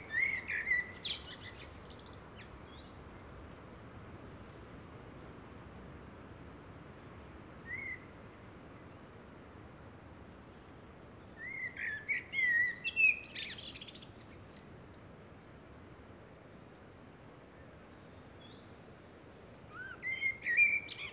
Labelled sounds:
Common Blackbird (Turdus merula)
- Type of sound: song